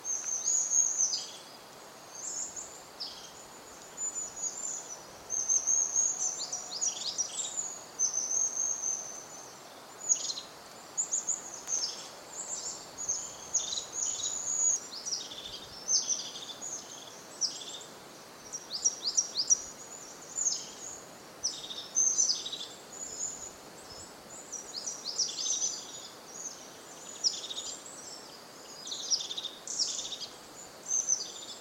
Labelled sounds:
European Crested Tit (Lophophanes cristatus)
- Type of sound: call
- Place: Mata do Camarido, Caminha, Viana do Castelo, Portugal
- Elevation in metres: 10
- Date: 2023-09-24 15:24